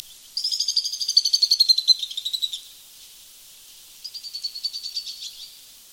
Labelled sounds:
White-throated Swift (Aeronautes saxatalis)
- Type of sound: flight call
- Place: Mojave National Reserve, United States
- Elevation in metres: 1300
- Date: 2015-05-02 07:48
- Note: Recorded with Sennheiser ME64 /K6 microphone & Olympus LS-14 recorder. Modifications: Removed Frequency Band 0 to 3000; Amplified 20 dB Same individuals as XC253896, XC253897, XC253898